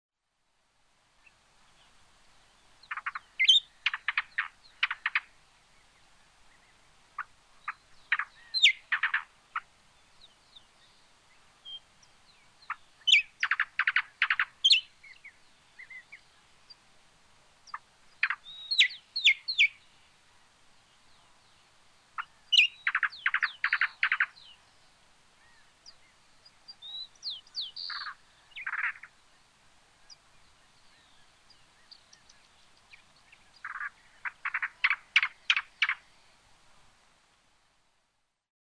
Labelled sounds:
Chilean Mockingbird (Mimus thenca)
- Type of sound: song
- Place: Parque Mahuida, La Reina, W de Santiago, Región Metropolitana, Argentina
- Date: 2006-09-24